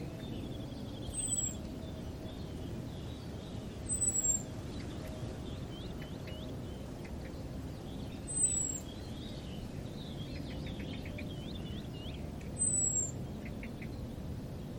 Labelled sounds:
Common Blackbird (Turdus merula)
- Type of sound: call, siiie - call
- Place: Salzlandkreis (near Seeland), Sachsen-Anhalt, Germany
- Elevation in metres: 130
- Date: 2021-05-21 10:31